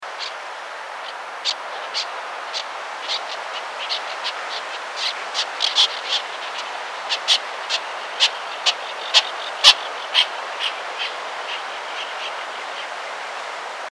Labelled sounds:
Parakeet Auklet (Aethia psittacula)
- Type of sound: flight call
- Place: St. Paul Island, Pribilof's, Alaska, United States
- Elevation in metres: 5
- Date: 2015-05-25 09:30